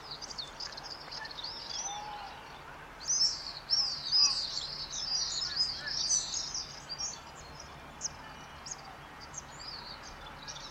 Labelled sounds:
Common Swift (Apus apus)
- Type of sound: flight call
- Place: Sítio de Cabanas, São Vicente, Braga, Braga, Portugal
- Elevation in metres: 150
- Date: 2024-04-19 11:18